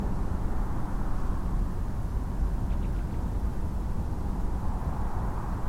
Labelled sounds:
Ring Ouzel (Turdus torquatus)
- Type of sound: nocturnal flight call
- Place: Fléron, Liège, Wallonie, Belgium
- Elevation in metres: 200
- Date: 2022-09-20 00:04